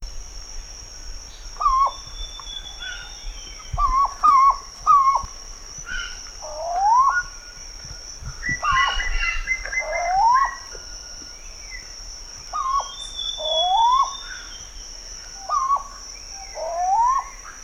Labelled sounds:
Purple-throated Fruitcrow (Querula purpurata)
- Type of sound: song
- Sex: male
- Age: adult
- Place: Parauapebas, Parauapebas, Pará, Brazil
- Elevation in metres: 170
- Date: 2019-04-19 08:07